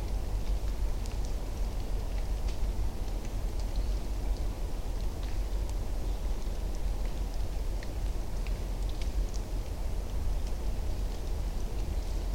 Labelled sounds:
Ural Owl (Strix uralensis)
- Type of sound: song